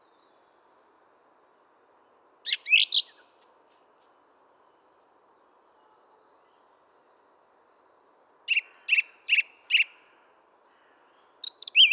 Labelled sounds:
Song Thrush (Turdus philomelos)
- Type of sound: song